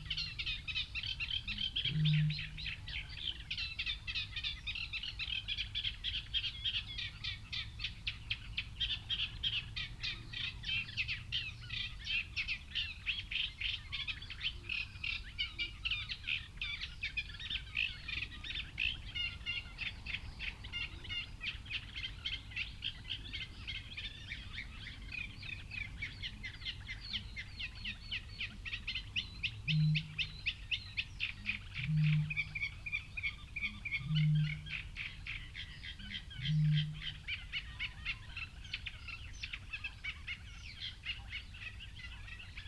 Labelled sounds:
Eurasian Bittern (Botaurus stellaris)
- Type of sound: song